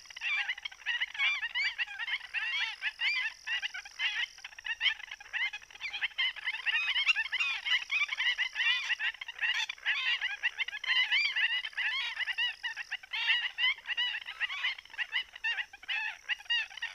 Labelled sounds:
Black-winged Stilt (Himantopus himantopus)